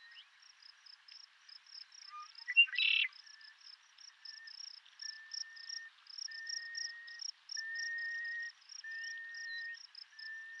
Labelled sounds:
Long-billed Curlew (Numenius americanus)
- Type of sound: song